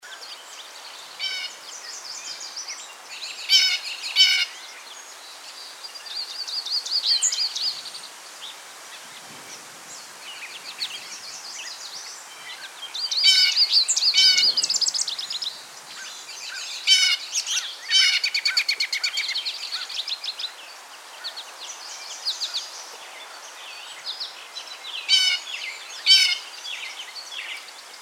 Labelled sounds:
Blue Jay (Cyanocitta cristata)
- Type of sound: song
- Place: Franklin Township, Somerset, New Jersey, United States
- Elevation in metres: 30
- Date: 2013-05-12 10:30
- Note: Natural calls from three birds in tree near field edge